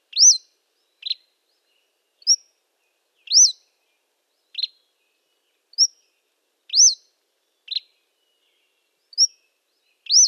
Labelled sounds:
Cordilleran Flycatcher (Empidonax occidentalis)
- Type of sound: dawn song